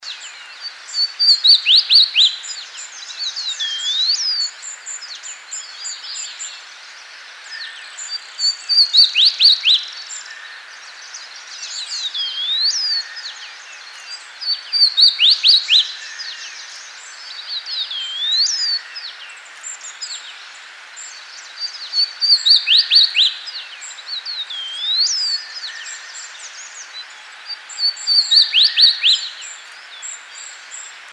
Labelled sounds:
Chestnut-crowned Bush Warbler (Cettia major)
- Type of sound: song
- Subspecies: major
- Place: Wawu Shan (summit), Sichuan, China
- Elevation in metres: 2700
- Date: 2006-05-03 07:30
- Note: The second, fainter song in the cut is the Aberrant Bush-Warbler, which is why the ID was discussed